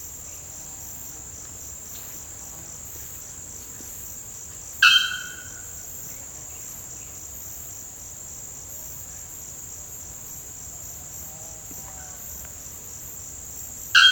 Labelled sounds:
Bare-throated Bellbird (Procnias nudicollis)
- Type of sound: call